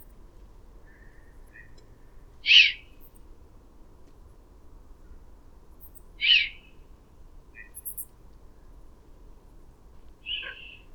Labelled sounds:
Eurasian Eagle-Owl (Bubo bubo)
- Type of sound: begging call